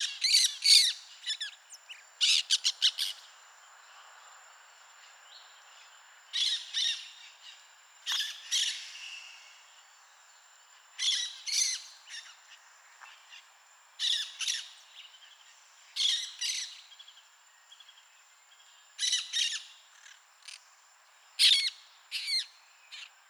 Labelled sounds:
Orange-fronted Parakeet (Eupsittula canicularis)
- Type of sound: call
- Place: ecoturística las Ninfas La Crucecita, Santa María Huatulco, Oaxaca, Mexico
- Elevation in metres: 30
- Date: 2023-05-18 06:02
- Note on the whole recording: eating in cactus